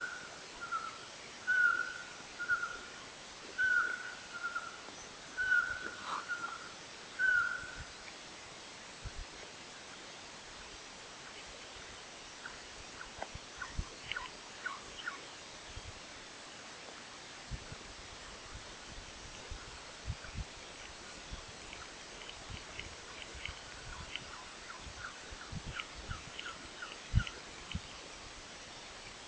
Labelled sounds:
Eurasian Pygmy Owl (Glaucidium passerinum)
- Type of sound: call
- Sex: female, male
- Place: Vålådalen, Åre Municipality, Jämtlands län, Sweden
- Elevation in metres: 600
- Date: 2015-01-16 16:00
- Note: Male calling, female answering with different sounds